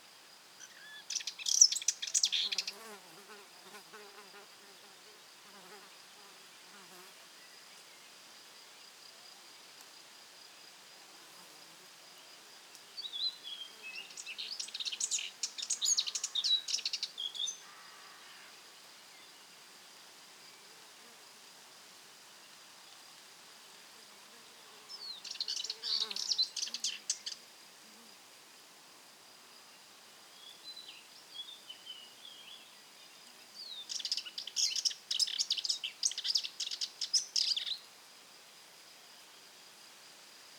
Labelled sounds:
Eastern Subalpine Warbler (Curruca cantillans)